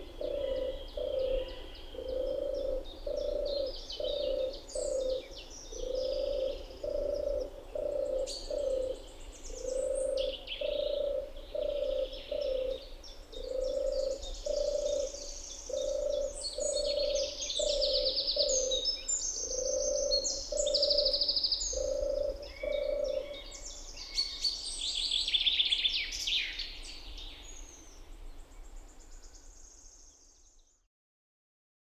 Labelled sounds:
European Turtle Dove (Streptopelia turtur)
- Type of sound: song